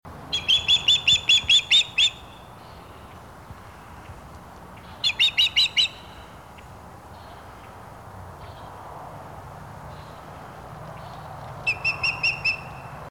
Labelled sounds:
Western Osprey (Pandion haliaetus)
- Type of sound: call
- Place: Bayview B&B, Matlacha, Florida, United States
- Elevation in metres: 0
- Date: 2008-01-19